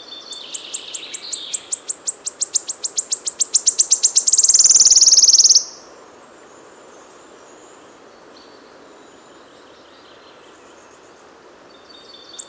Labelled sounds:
Wood Warbler (Phylloscopus sibilatrix)
- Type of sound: song